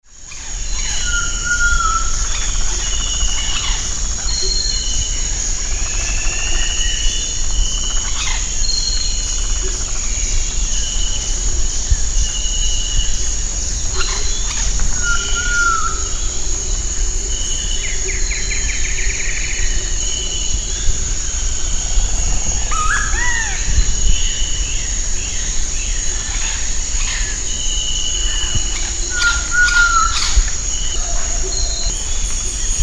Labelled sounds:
Ochre-striped Antpitta (Grallaria dignissima)
- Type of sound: song
- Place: ACTS, Loreto, Peru
- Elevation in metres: 100
- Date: 2008-12-27 5:40